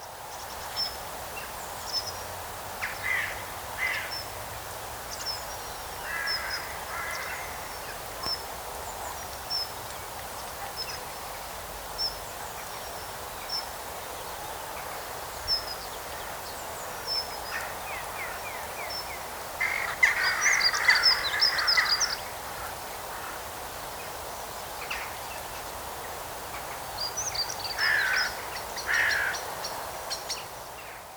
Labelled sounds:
Dunnock (Prunella modularis)
- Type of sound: call, song
- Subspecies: occidentalis
- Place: Malvern, Worcestershire, England, United Kingdom
- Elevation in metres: 60
- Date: 2013-12-26 10:30